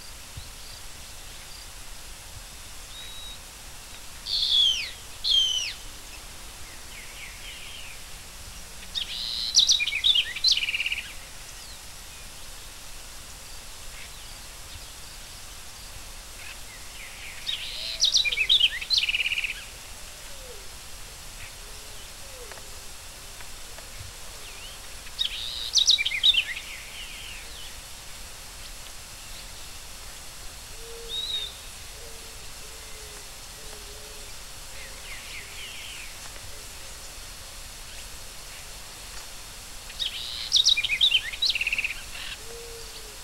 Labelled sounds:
House Wren (Troglodytes aedon)
- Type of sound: song